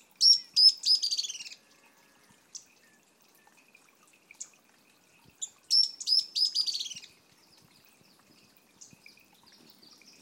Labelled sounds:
Line-cheeked Spinetail (Cranioleuca antisiensis)
- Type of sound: song